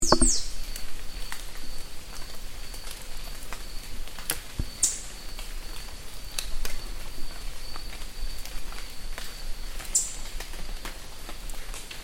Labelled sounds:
Golden-crowned Warbler (Basileuterus culicivorus)
- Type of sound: call, song
- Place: Sabanalarga, Antioquia, Colombia
- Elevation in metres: 1000
- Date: 2017-06-15 09:00